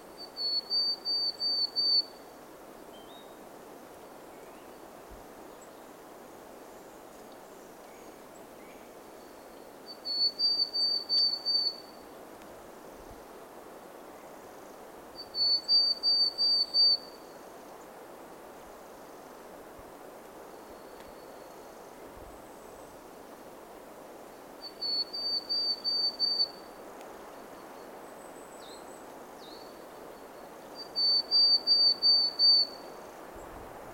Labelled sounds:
Willow Tit (Poecile montanus)
- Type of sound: song